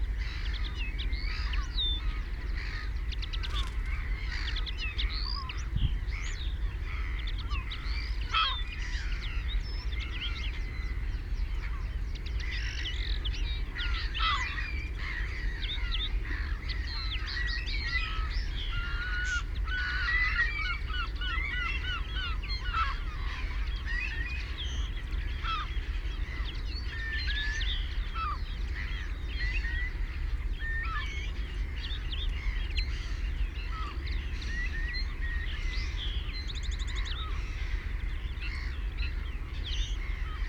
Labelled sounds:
Common Linnet (Linaria cannabina)